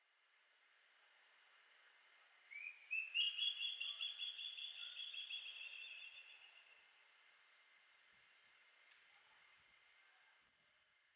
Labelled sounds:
Senegal Thick-knee (Burhinus senegalensis)
- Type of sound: call
- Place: Almadies, Ngor, Dakar, Senegal
- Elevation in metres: 10
- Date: 2015-04-28 21:00
- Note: Calling from nearby wasteland, where they likely breed. Recorded from my lounge window